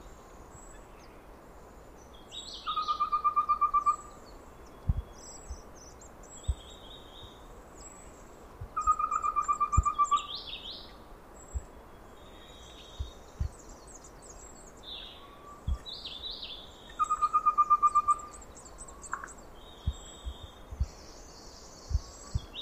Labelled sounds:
Slender-billed Scimitar Babbler (Pomatorhinus superciliaris)
- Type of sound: song
- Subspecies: superciliaris
- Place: Sengor, Bhutan
- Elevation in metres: 2900
- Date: 2014-04-15 13:00